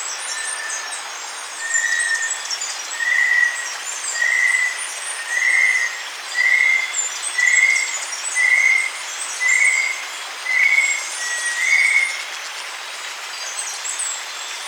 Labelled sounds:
Little Tinamou (Crypturellus soui)
- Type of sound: song
- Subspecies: harterti
- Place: Rio Canandé Reserve, Esmeraldas, Ecuador
- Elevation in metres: 300
- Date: 2012-03-20 6:00
- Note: heard next to the road at the clearing of Canande Lodge